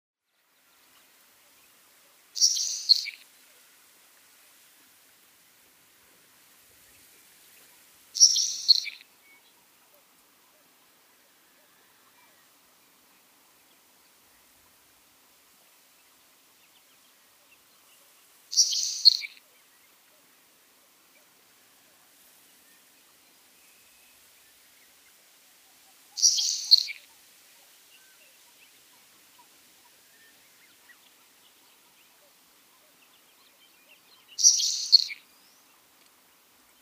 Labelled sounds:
Nelson's Sparrow (Ammospiza nelsoni)
- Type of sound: song
- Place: Lostwood NWR, Burke County, North Dakota, United States
- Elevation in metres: 700
- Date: 2015-05-29 07:10